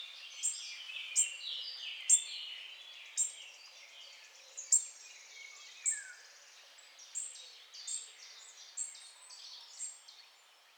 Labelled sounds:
Hawfinch (Coccothraustes coccothraustes)
- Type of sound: call
- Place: Arrondissement de Montbard (near Le Val-Larrey), Côte-d'Or, Bourgogne-Franche-Comté, France
- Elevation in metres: 340
- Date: 2023-05-03 08:00
- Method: in the hand